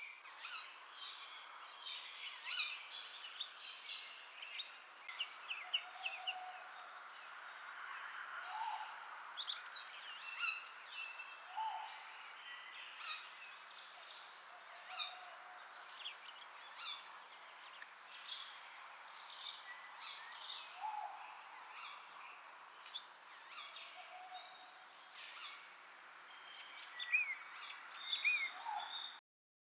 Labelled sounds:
Tawny Owl (Strix aluco)